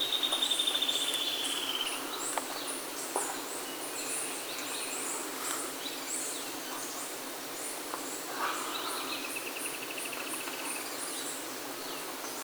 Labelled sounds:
Pygmy Antwren (Myrmotherula brachyura)
- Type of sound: song